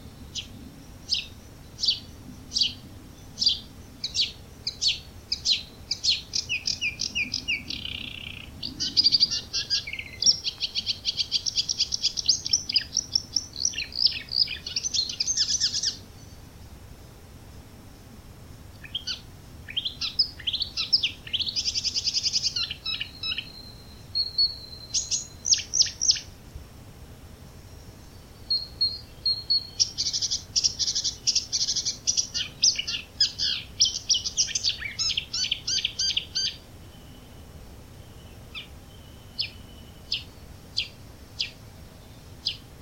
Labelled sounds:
Marsh Warbler (Acrocephalus palustris)
- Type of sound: song